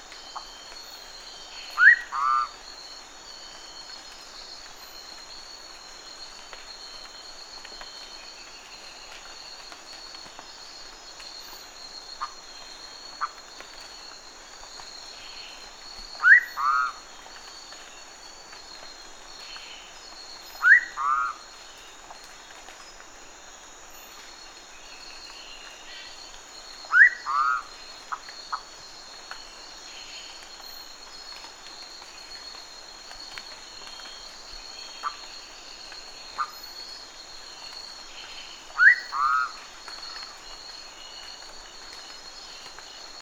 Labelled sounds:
Choco Poorwill (Nyctiphrynus rosenbergi)
- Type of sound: call